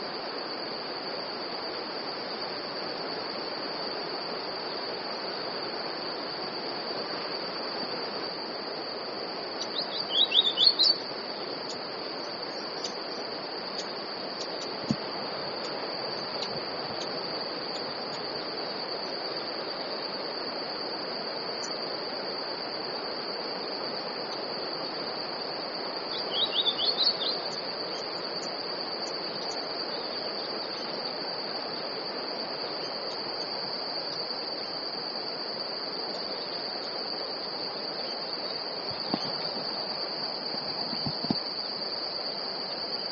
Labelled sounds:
Brown-capped Vireo (Vireo leucophrys)
- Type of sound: song